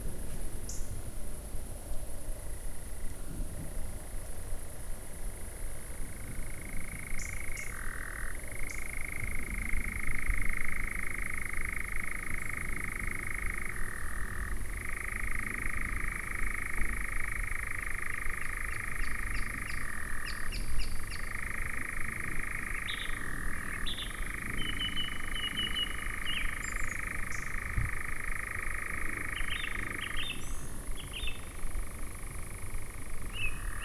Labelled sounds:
European Nightjar (Caprimulgus europaeus)
- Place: Hezingen, Tubbergen, Overijssel, Netherlands
- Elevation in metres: 70
- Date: 2020-07-18 22:00